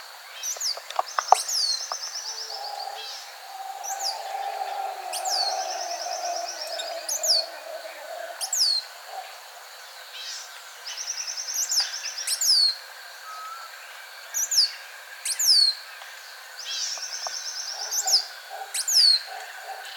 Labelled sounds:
Rose-throated Becard (Pachyramphus aglaiae)
- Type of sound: song
- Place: La Ensenada Lodge, Puntarenas, Costa Rica
- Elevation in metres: 20
- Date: 2022-04-24 06:00